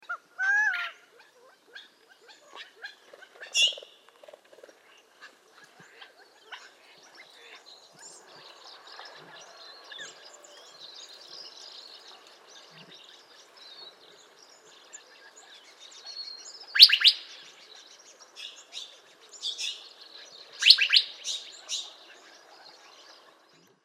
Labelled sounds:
Curve-billed Thrasher (Toxostoma curvirostre)
- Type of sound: call
- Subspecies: celsum
- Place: Portal, Arizona, United States
- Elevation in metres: 1400
- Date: 2020-10-23 07:36
- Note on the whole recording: typical calls, plus a chortle under the quail call at the start, another soft one after 2:53; many gain adjustments to deal with a bird that came very close